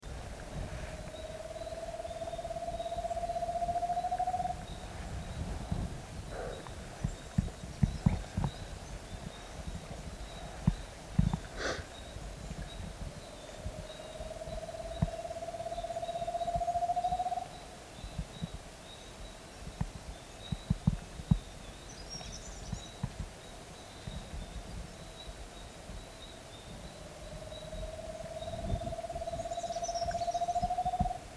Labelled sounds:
Undulated Antpitta (Grallaria squamigera)
- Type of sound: song
- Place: Chingaza National Park, Colombia
- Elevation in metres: 3100